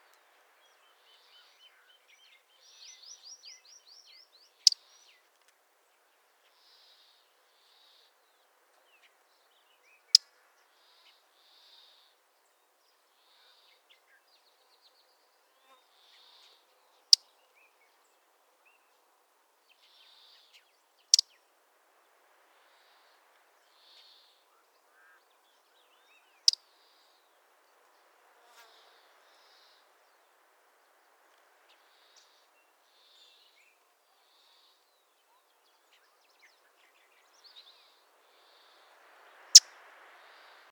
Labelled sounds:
Cinereous Finch (Piezorina cinerea)
- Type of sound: call